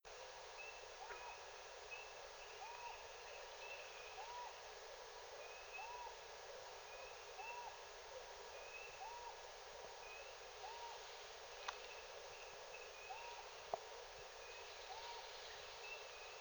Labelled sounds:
Pied-billed Grebe (Podilymbus podiceps)
- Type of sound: song
- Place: Richmond, Berkshire County, Massachusetts, United States
- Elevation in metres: 320
- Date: 2015-05-24 03:30
- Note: Bird called spontaneously from marsh, rather deep in, while we were listening for Sora and other marsh birds. Recording edited to reduce lowest and highest frequencies (below 400 khz and above 6500 khz or so)